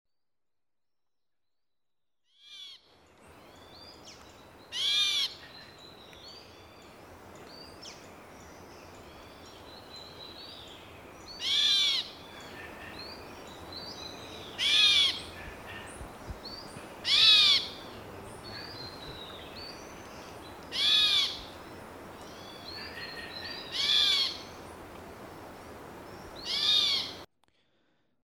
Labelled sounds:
Slaty-backed Nightingale-Thrush (Catharus fuscater)
- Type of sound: call
- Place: Bosque Cachil, Peru
- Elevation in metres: 2500
- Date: 2010-07-10 06:24